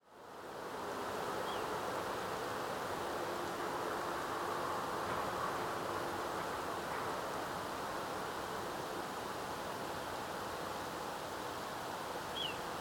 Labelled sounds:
Little Ringed Plover (Charadrius dubius)
- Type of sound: call, flight call, nocturnal flight call
- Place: Arrondissement Halle-Vilvoorde (near Linkebeek), Vlaams-Brabant, Vlaams Gewest, Belgium
- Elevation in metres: 40
- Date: 2023-04-26 02:25